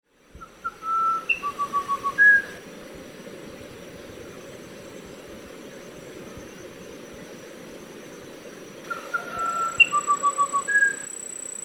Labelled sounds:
Rufous-and-white Wren (Thryophilus rufalbus)
- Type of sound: song, alternative song
- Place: Bocana de Puriscal, San José, Costa Rica
- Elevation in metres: 650
- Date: 2022-09-16 08:00